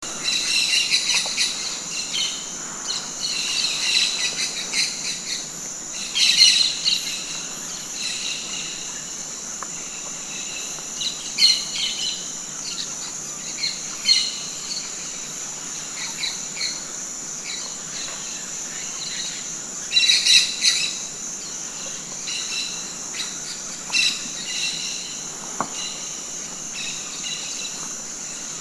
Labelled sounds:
Cobalt-winged Parakeet (Brotogeris cyanoptera)
- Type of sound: song
- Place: Purus River, Boca do Acre, State of Amazonas, Brazil
- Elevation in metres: 150
- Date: 2016-05-19 06:30